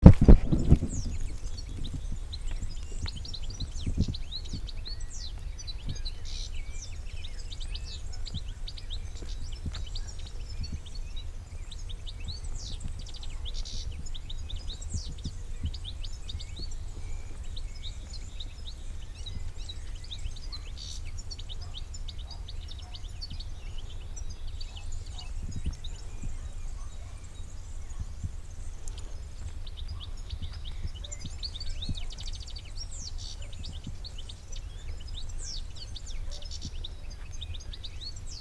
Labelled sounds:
European Goldfinch (Carduelis carduelis)
- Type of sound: song, subson
- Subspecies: parva
- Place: lora del río, sevilla, andalucía, Spain
- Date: 2014-03-22